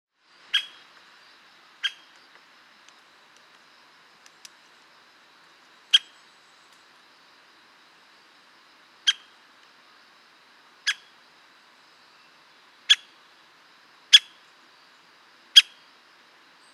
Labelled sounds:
White-backed Woodpecker (Dendrocopos leucotos)
- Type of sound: call
- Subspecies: owstoni
- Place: Amami forest, south-east part of Amami, Japan
- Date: 2015-05-30 7:00